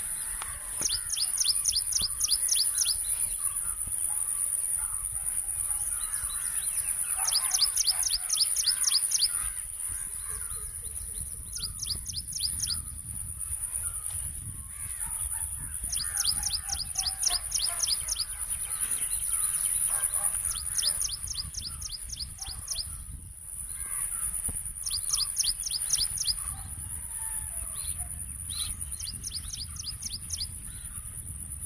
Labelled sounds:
Ashy Prinia (Prinia socialis)
- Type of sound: call
- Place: Ernakulam, Ernakulam, Kerala, India
- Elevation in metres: 10
- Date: 2015-08-28 08:30